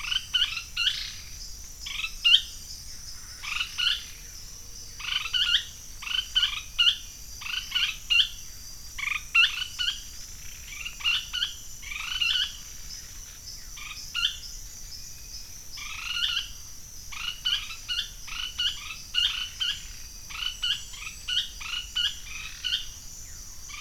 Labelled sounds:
Chestnut-throated Spinetail (Synallaxis cherriei)